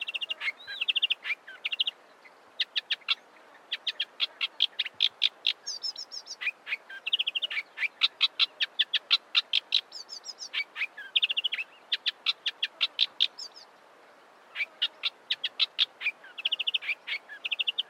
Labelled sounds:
African Reed Warbler (Acrocephalus baeticatus)
- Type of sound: song